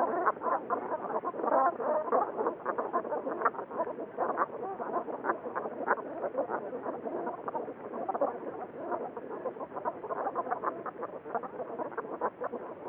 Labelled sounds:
Brant Goose (Branta bernicla)